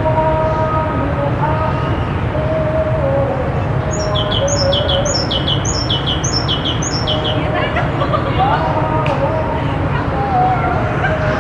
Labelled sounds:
Great Tit (Parus major)
- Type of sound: song